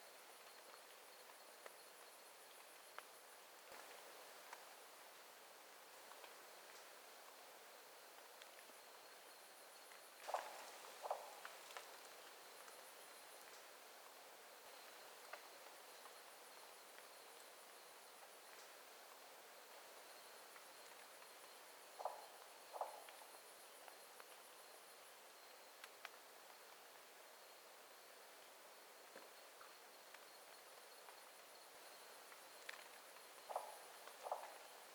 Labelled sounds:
Cinnabar Boobook (Ninox ios)
- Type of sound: song